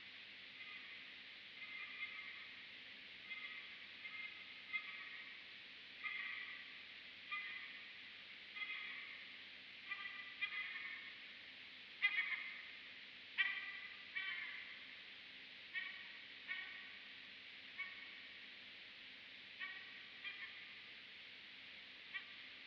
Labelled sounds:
Yellow-legged Gull (Larus michahellis)
- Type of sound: nocturnal flight call
- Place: Santander, Cantabria, Cantabria, Spain
- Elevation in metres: 30
- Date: 2020-04-03 05:12